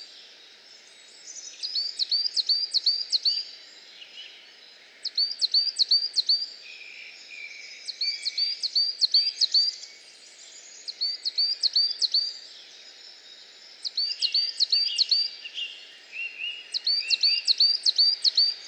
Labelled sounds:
Coal Tit (Periparus ater)